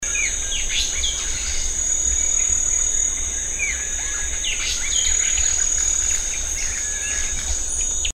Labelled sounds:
Blue-billed Malimbe (Malimbus nitens)
- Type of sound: call, song
- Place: Korup National Park, Cameroon
- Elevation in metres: 100
- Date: 2012-03-29
- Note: Two birds a in thick vine tangle